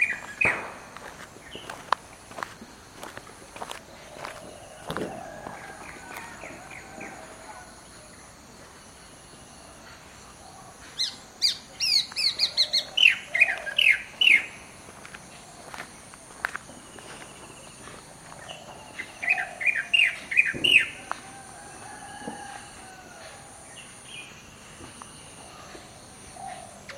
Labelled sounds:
Bronzed Drongo (Dicrurus aeneus)
- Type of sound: song